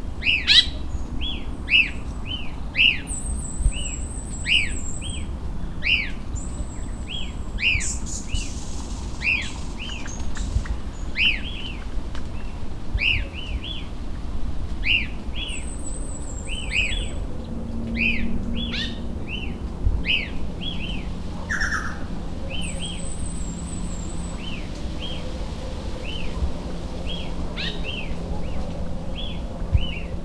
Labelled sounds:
White-crested Elaenia (Elaenia albiceps)
- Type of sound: song